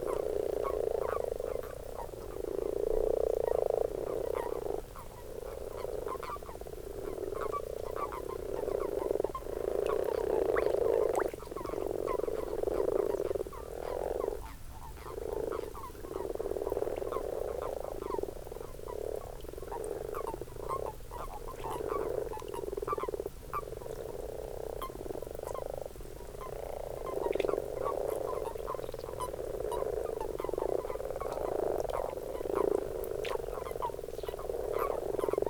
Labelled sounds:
Common Frog (Rana temporaria)
- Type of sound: advertisement call